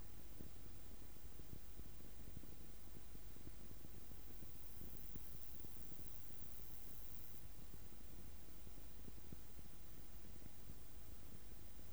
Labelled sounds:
Whitish Meadow Katydid (Conocephalus albescens)
- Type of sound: calling song
- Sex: male
- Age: adult
- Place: New South Wales, Sydney, Australia
- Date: 1983-01-17
- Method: studio recording
- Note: Filename: coal8216_125.wav; light: position-detection lamp?; recorder: Racal; microphone: B&K 1/2 (oder 1/4?); tape no.: R82-5; freisitzend; Mikroentfernung 5 cm